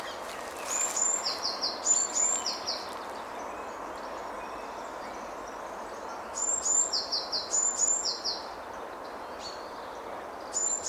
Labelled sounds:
Eurasian Blue Tit (Cyanistes caeruleus)
- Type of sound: song
- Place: Parque del Agua, Zaragoza, Aragón, Spain
- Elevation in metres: 200
- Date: 2019-03-28 18:00